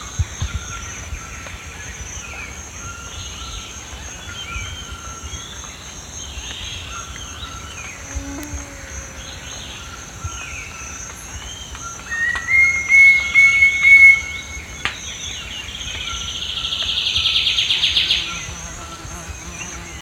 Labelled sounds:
Ringed Woodpecker (Celeus torquatus)
- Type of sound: song